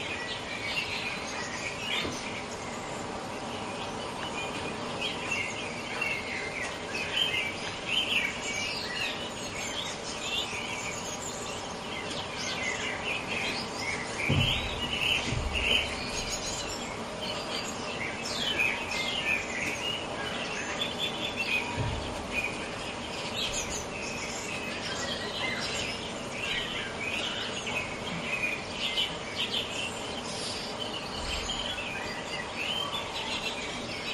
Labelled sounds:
Song Thrush (Turdus philomelos)
- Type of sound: song